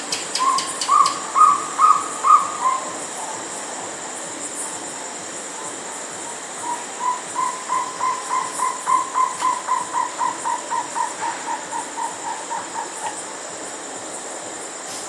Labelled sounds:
Jungle Owlet (Glaucidium radiatum)
- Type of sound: song
- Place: Tissamaharama, Hambantota, Southern Province, Sri Lanka
- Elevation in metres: 20
- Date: 2016-03-28 00:30